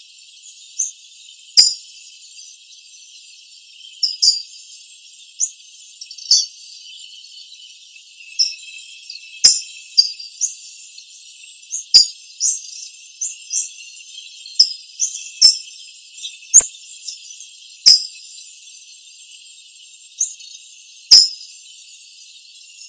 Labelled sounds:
Masked Crimson Tanager (Ramphocelus nigrogularis)
- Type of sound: call